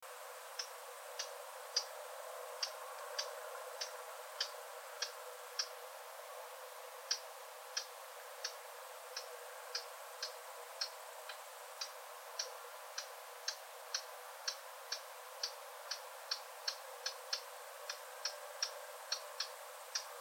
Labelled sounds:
Eurasian Blackcap (Sylvia atricapilla)
- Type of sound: alarm call
- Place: Bobingen / Schwettinger -in Bayern, Germany
- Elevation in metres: 516
- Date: 2018-09-05